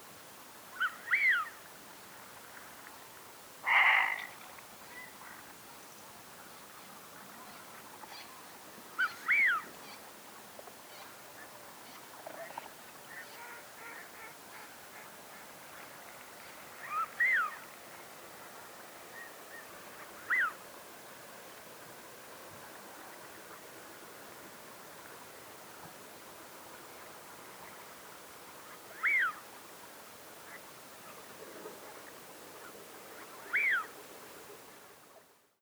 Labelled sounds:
Eurasian Wigeon (Mareca penelope)
- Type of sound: call